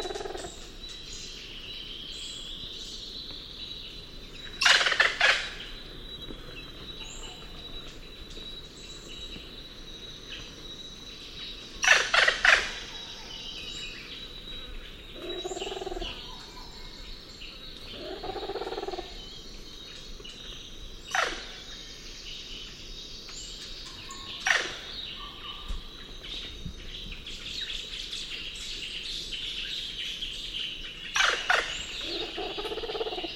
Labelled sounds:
Blue Coua (Coua caerulea)
- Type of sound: call